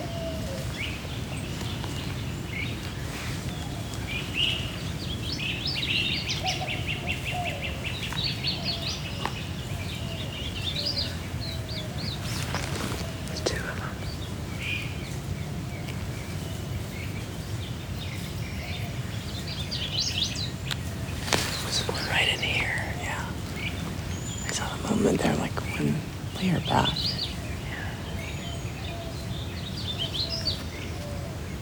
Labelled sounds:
Great Crested Flycatcher (Myiarchus crinitus)
- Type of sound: call